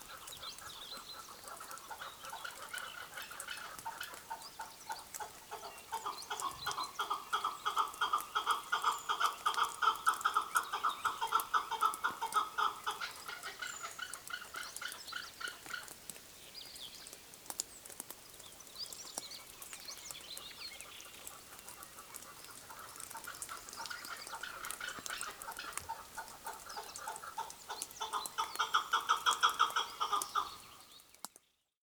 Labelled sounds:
Chukar Partridge (Alectoris chukar)
- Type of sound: song